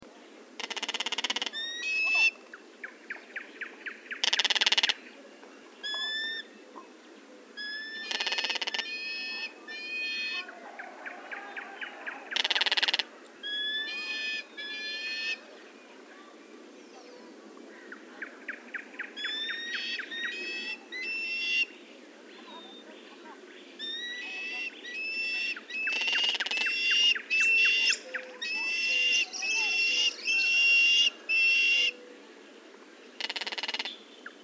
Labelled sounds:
Northern Crested Caracara (Caracara cheriway)
- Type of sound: call
- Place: Quebrada Frejolillo, Lambayeque, Peru
- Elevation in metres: 300
- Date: 2010-01-09 17:40
- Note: calls from one or two of a group of three sitting in a tree